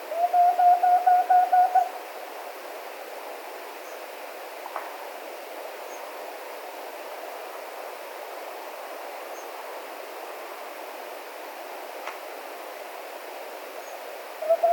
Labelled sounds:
Boreal Owl (Aegolius funereus)